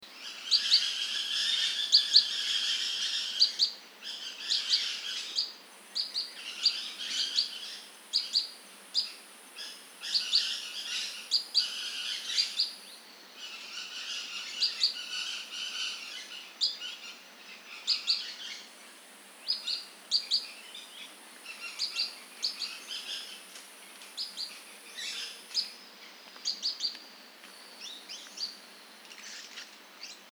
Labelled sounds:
White-eared Parakeet (Pyrrhura leucotis)
- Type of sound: call, flight call, song
- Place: Reserva Ecológica dos Petroleiros, Tinguá, Nova Iguaçu, RJ, Brazil
- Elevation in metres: 180
- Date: 2017-04-01 10:30